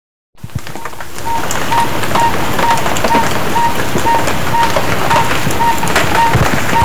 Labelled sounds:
Unspotted Saw-whet Owl (Aegolius ridgwayi)
- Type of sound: song
- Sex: male
- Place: Volcan Irazu National Park, Costa Rica
- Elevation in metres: 3400
- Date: 2016-09-23 21:30